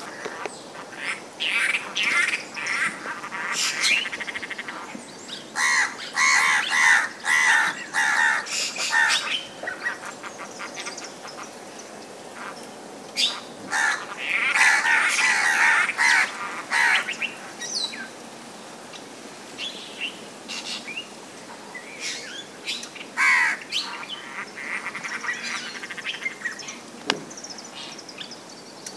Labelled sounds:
Broad-billed Roller (Eurystomus glaucurus)
- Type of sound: call